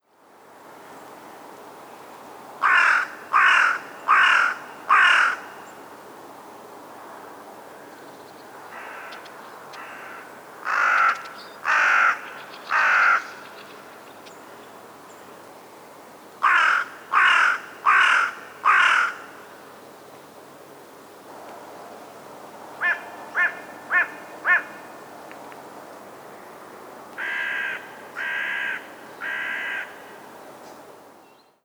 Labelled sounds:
Hooded Crow (Corvus cornix)
- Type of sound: call
- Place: Tartu, Tartu City, Tartu maakond, Estonia
- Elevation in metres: 70
- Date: 2020-08-07 06:00
- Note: Several examples of common calls. Intervals shortened., HPF, no noise reduction